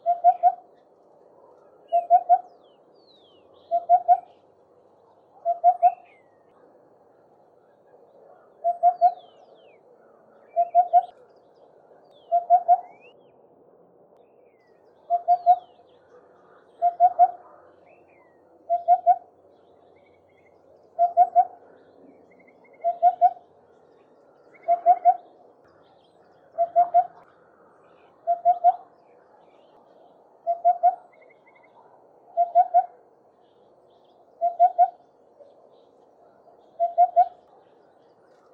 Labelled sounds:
African Hoopoe (Upupa africana)
- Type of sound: song